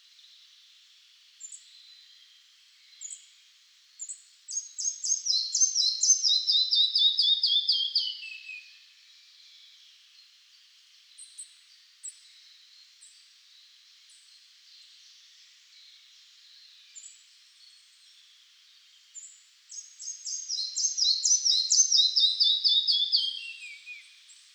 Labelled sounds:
Red-breasted Flycatcher (Ficedula parva)